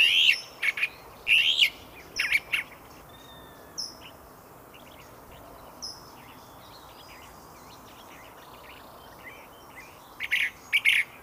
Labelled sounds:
California Thrasher (Toxostoma redivivum)
- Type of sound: call